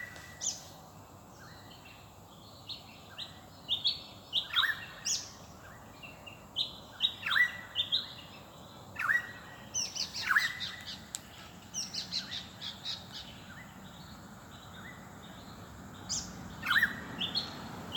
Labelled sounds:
White-throated Honeyeater (Melithreptus albogularis)
- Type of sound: dawn song